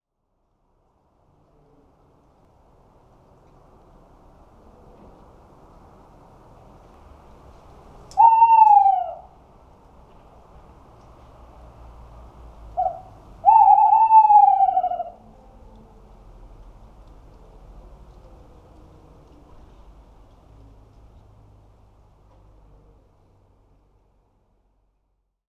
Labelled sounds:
Tawny Owl (Strix aluco)
- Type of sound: song
- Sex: male
- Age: adult
- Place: Bocchigliero, Provincia di Cosenza, Calabria, Italy
- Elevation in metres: 850
- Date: 2023-12-23 18:37